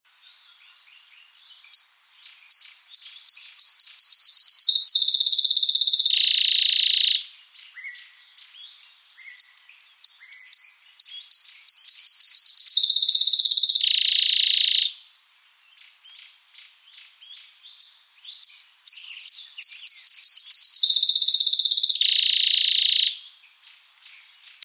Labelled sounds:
Knysna Warbler (Bradypterus sylvaticus)
- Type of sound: Song
- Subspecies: sylvaticus
- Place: Victoria Bay, South Africa
- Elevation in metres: 30
- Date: 2010-08-23 8:46